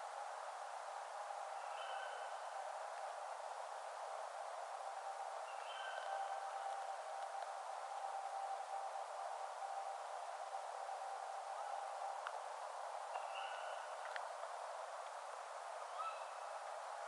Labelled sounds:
Tawny Owl (Strix aluco)
- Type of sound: call